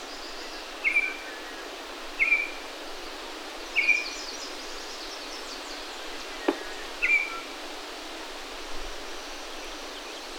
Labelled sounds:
Baltimore Oriole (Icterus galbula)
- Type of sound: song